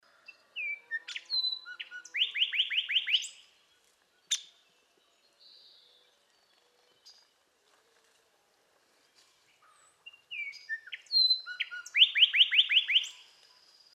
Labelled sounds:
Sinaloa Wren (Thryophilus sinaloa)
- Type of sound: song
- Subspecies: cinereus
- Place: Rancho Santa Barbara, Sonora, Mexico
- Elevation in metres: 1200
- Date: 2018-05-10 18:43